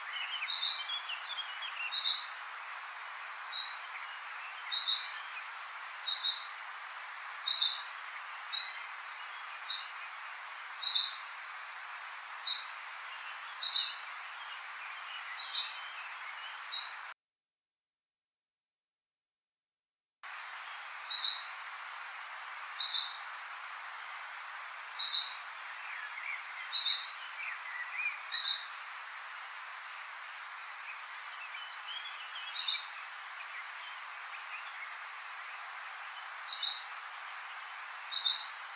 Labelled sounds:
Common Chaffinch (Fringilla coelebs)
- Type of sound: call